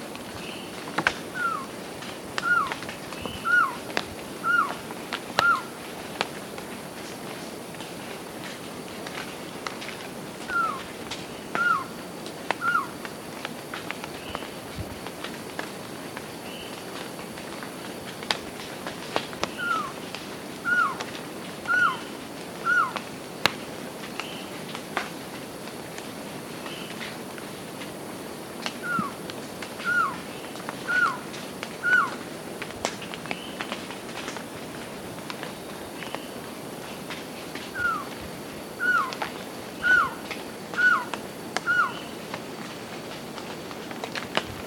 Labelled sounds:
Masked Trogon (Trogon personatus)